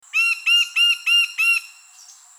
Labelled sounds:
Rufous Woodpecker (Micropternus brachyurus)
- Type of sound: call, song
- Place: Aldona, North Goa, Goa, India
- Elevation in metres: 0
- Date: 2012-10-06 19:59